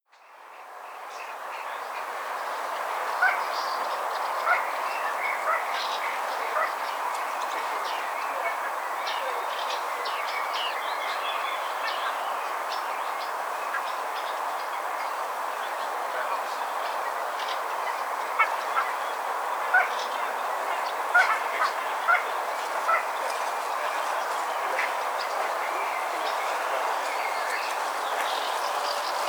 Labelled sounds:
Little Crake (Zapornia parva)
- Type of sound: song
- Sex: male
- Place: Viikki-Vanhankaupunginlahti, Helsinki, Uusimaa, Finland
- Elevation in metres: 0
- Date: 2020-05-20 10:30
- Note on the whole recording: Intervals shortened. Human noise and wind gushes